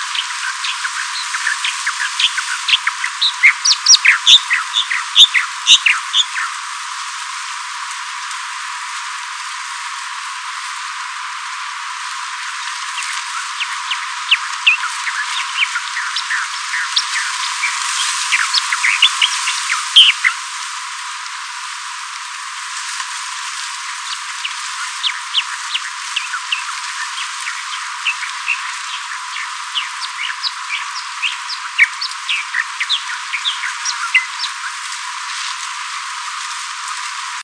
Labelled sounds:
Bahama Mockingbird (Mimus gundlachii)
- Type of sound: song